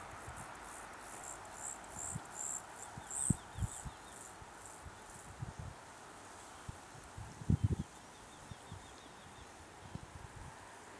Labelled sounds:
Eurasian Hobby (Falco subbuteo)
- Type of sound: call
- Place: Břeclav, Břeclav, Jihomoravský kraj, Czech Republic
- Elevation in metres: 190
- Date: 2021-08-19 14:00
- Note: Probably a Eurasian Hobby, but it can also be delayed Eurasian Wryneck